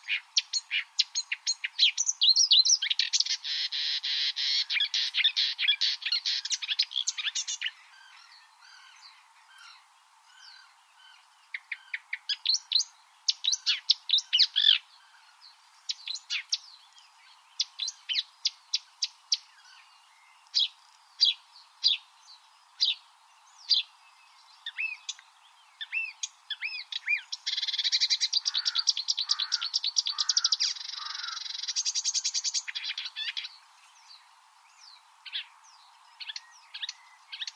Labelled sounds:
Marsh Warbler (Acrocephalus palustris)
- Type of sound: song